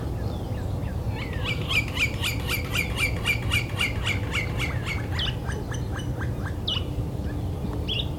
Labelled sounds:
Campo Flicker (Colaptes campestris)
- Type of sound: song
- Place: Victoria, Entre Ríos, Argentina
- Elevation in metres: 10
- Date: 2018-10-15 08:30